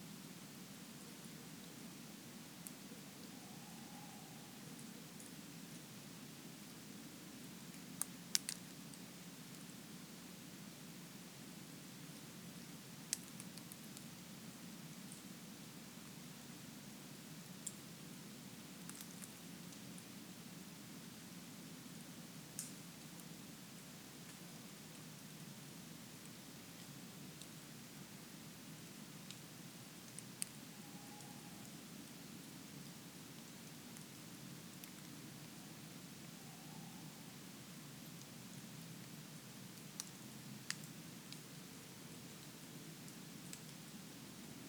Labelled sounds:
Tawny Owl (Strix aluco)
- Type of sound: song